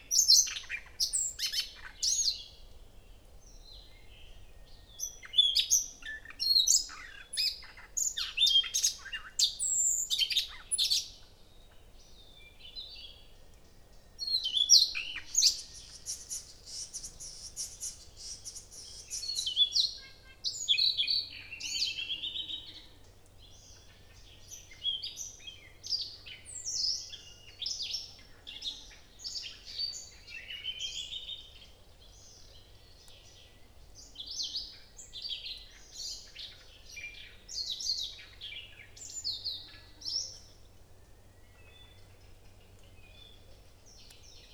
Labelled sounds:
Siberian Rubythroat (Calliope calliope)
- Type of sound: song